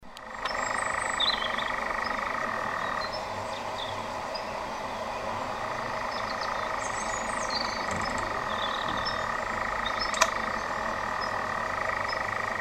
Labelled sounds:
European Nightjar (Caprimulgus europaeus)
- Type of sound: call
- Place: Bidasoaldea (near Hondarribia), Guipúzcoa, País Vasco, Spain
- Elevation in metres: 40
- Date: 2017-07-08 20:45